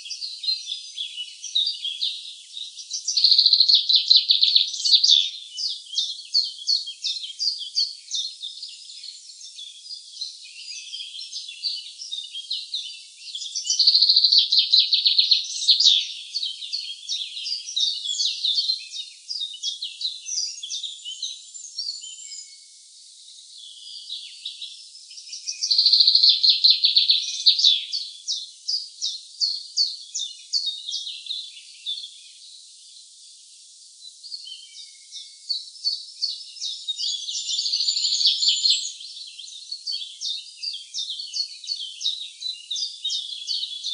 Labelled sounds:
Goldcrest (Regulus regulus)
- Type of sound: song